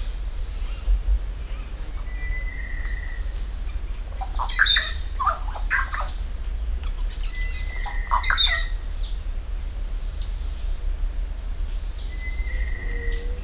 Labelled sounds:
Yellow-rumped Cacique (Cacicus cela)
- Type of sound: song